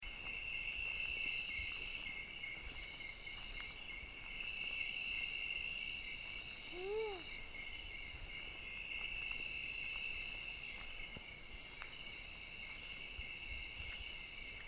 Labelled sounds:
Striped Owl (Asio clamator)
- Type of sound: call
- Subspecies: clamator
- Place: Floresta Nacional do Araripe, Crato, Ceará, Brazil
- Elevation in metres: 900
- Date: 2016-03-23 20:30
- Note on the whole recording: Gravação original, sem edição, apenas convertida do original em WAVE para MP3. Vocalizava espontaneamente no dossel de vegetação com influência de caatinga e cerrado